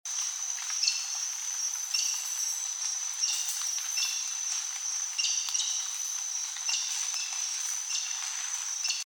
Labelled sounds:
Many-banded Aracari (Pteroglossus pluricinctus)
- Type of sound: call, song
- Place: Finca El Progreso - Vd El Danubio; Solano, Caquetá, Colombia
- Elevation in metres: 200
- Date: 2020-12-09 07:00